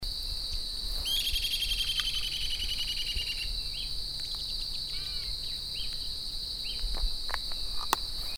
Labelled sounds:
Short-crested Flycatcher (Myiarchus ferox)
- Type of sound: call
- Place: Estancia Virocay, Virasoro, Corrientes, Argentina
- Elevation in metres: 50
- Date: 2010-12-16 08:00